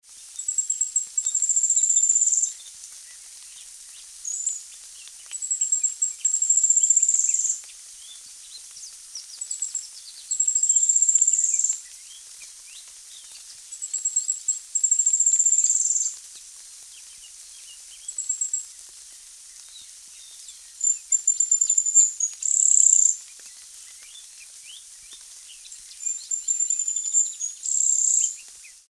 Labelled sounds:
Red-throated Twinspot (Hypargos niveoguttatus)
- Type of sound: song
- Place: Gwabi River Lodge, Kafue River, Zambia
- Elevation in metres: 380
- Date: 2020-02-12